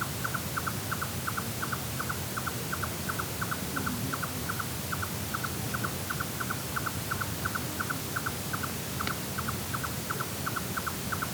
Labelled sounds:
Red-necked Nightjar (Caprimulgus ruficollis)
- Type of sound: song